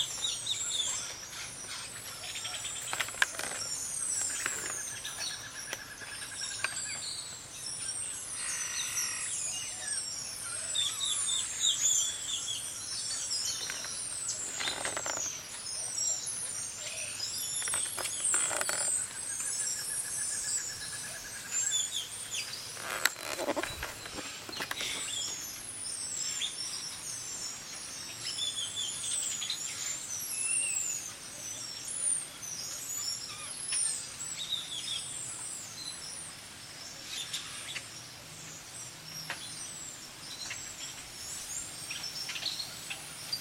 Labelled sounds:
Bronzed Cowbird (Molothrus aeneus)
- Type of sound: call